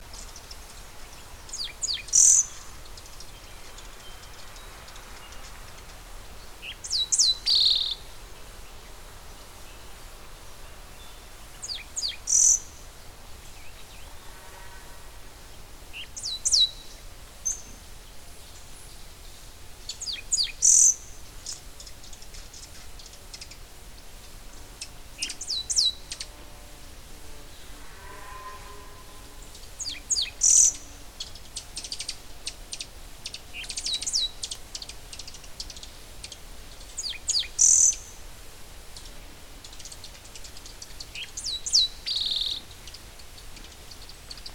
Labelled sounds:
Collared Towhee (Pipilo ocai)
- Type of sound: song
- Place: Valle Nacional road, Oaxaca, Mexico
- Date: 2001-03-19 13:00
- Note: ID certainty 100%. (Archiv. tape 124 side B track 20 seq. A)